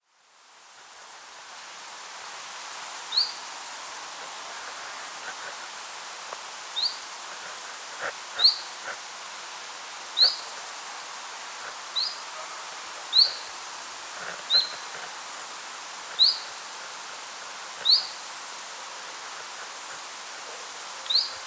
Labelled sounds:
Common Chiffchaff (Phylloscopus collybita)
- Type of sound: call
- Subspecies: collybita
- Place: Egerkingen, Gäu, Solothurn, Switzerland
- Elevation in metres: 700
- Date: 2018-08-05 09:56